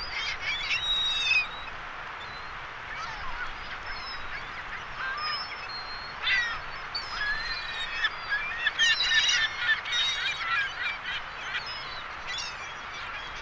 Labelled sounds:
Ring-billed Gull (Larus delawarensis)